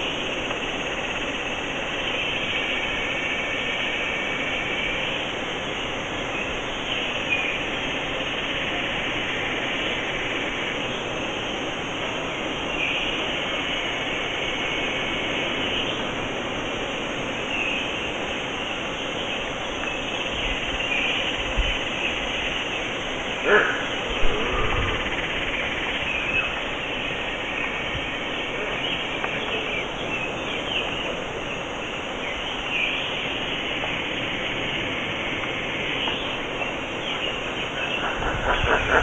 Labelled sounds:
Palm-nut Vulture (Gypohierax angolensis)
- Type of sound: call